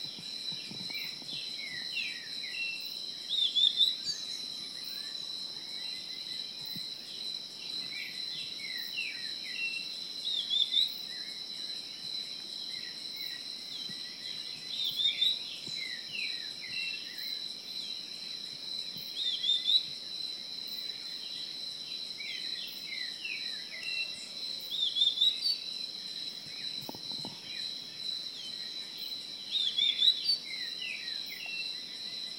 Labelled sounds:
Maranon Thrush (Turdus maranonicus)
- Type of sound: song